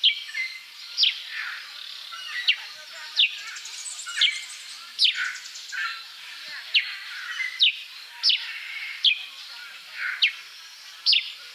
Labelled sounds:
Northern Grey-headed Sparrow (Passer griseus)
- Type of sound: song